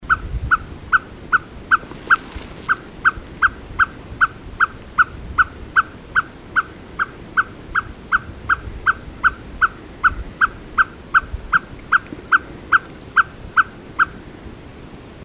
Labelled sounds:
Blackish Tapaculo (Scytalopus latrans)
- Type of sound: song
- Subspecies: latrans
- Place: Pichincha: Loma Yanayacu Polylepis forest, Volcán Pichincha, Ecuador
- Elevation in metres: 3750
- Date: 1992-03-07